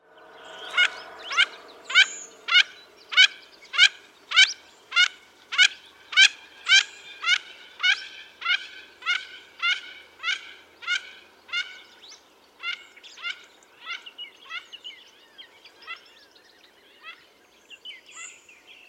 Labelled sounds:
Mandarin Duck (Aix galericulata)
- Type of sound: flight call
- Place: Diest, Vlaams-Brabant, Vlaanderen, Belgium
- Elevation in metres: 20
- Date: 2021-03-23 20:25
- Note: Couple flying overhead